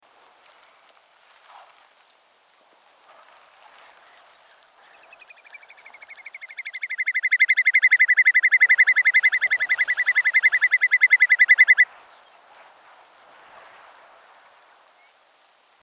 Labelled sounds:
Hudsonian Whimbrel (Numenius hudsonicus)
- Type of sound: song
- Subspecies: hudsonicus
- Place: Nome-Kougarok Road, Nome, Alaska, United States
- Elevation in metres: 100
- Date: 2015-06-01 10:02